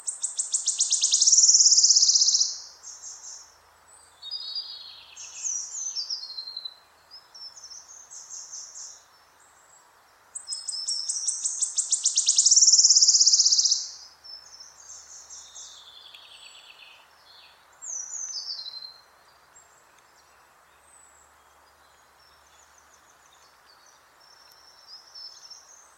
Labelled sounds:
Wood Warbler (Phylloscopus sibilatrix)
- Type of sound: call, song
- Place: Heiligenberganlage, Heidelberg, Germany
- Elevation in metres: 400
- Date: 2023-05-02 10:01